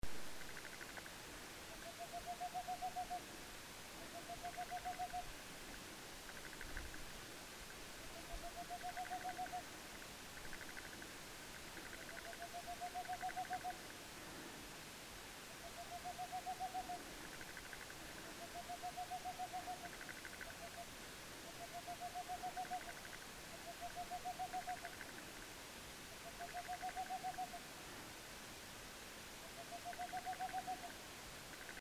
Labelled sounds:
Boreal Owl (Aegolius funereus)
- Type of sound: song
- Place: Câmpulung Moldovenesc, Municipiul Câmpulung Moldovenesc, Județul Suceava, Romania
- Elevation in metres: 1300
- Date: 2017-03-16 19:30